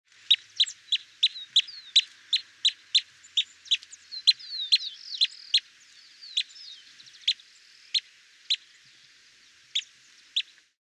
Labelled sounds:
Cordilleran Canastero (Asthenes modesta)
- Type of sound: call
- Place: El Infiernillo pass north of Tafi del Valle, Tucuman, Argentina
- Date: 2013-10-12 09:00